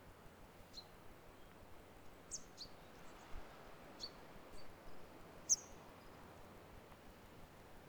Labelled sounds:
Grey Wagtail (Motacilla cinerea)
- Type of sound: flight call
- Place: Saint-Vincent-sur-Jard, Vendée, Pays de la Loire, France
- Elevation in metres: 10
- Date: 2021-09-12 08:00
- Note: Migrating bird Active Recorder - Teensy Recorder